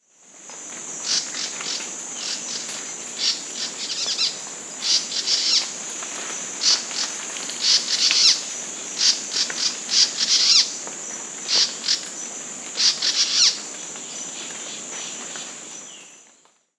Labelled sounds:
Spectacled Monarch (Symposiachrus trivirgatus)
- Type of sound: call
- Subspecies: melanorrhous
- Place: Marrdja Boardwalk, Daintree National Park, Queensland, Australia
- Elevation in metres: 20
- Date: 2017-01-16 06:30